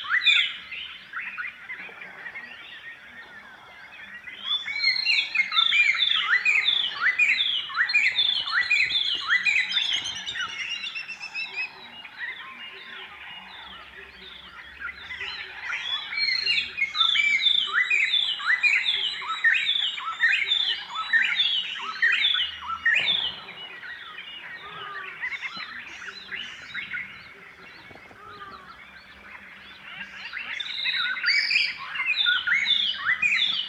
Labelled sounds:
White-browed Robin-Chat (Cossypha heuglini)
- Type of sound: song